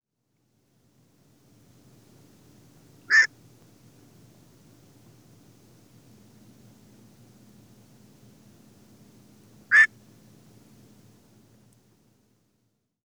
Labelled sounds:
Black-crowned Night Heron (Nycticorax nycticorax)
- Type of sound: nocturnal flight call
- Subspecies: nycticorax
- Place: Jiuduansha Wetland National Nature Reserve, Shanghai, China
- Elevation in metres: 0
- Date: 2023-09-08 01:51